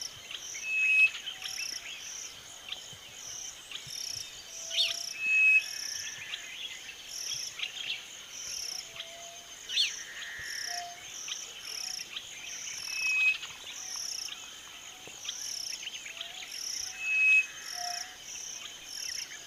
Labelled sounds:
Violet-backed Starling (Cinnyricinclus leucogaster)
- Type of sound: call
- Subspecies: leucogaster
- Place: Ainguel, Guinea
- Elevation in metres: 900
- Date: 2022-05-26 09:00